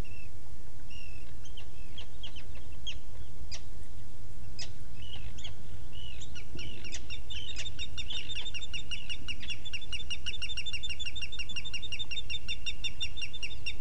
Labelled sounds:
Common Greenshank (Tringa nebularia)
- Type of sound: call